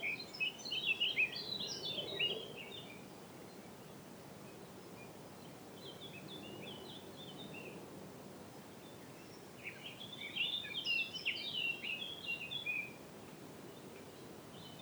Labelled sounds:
Eurasian Blackcap (Sylvia atricapilla)
- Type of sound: song